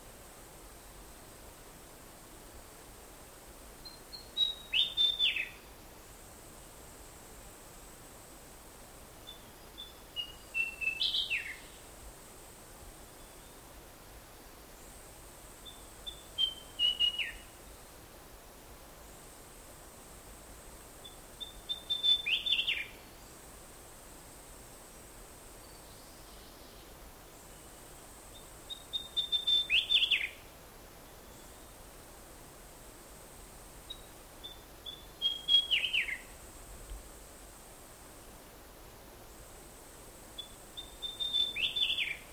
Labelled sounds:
Grey-bellied Tesia (Tesia cyaniventer)
- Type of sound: song